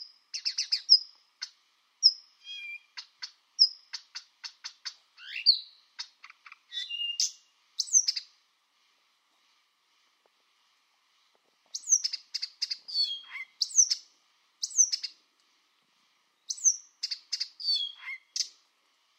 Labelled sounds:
Blyth's Reed Warbler (Acrocephalus dumetorum)
- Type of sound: song